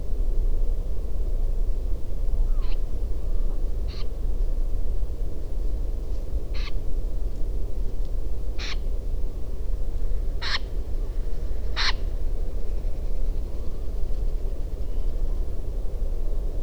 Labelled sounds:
Common Snipe (Gallinago gallinago)
- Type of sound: call, flight call
- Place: Tacumshin Lake (East End), County Wexford, Ireland
- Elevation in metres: 0
- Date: 2023-11-25 05:30